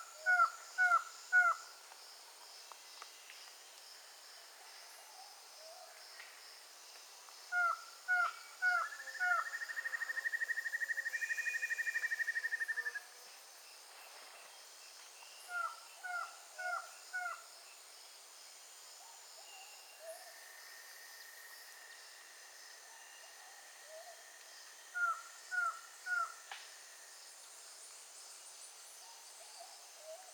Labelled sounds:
White-shouldered Antshrike (Thamnophilus aethiops)
- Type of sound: song